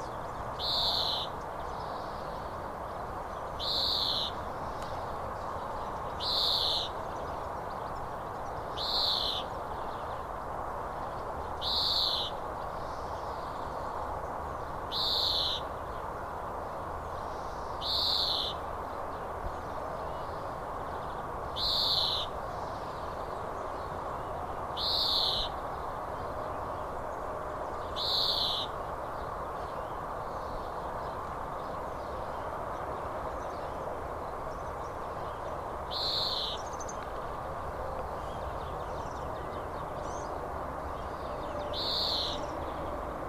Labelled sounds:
European Greenfinch (Chloris chloris)